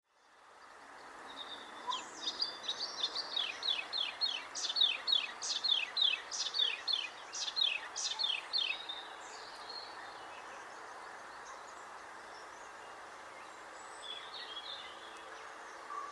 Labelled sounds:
Melodious Warbler (Hippolais polyglotta)
- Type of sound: imitation, song, mimicry/imitation, repetitive, typical
- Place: Sete Fontes, São Victor (near Braga) Braga, Portugal
- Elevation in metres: 220
- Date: 2020-05-20 10:59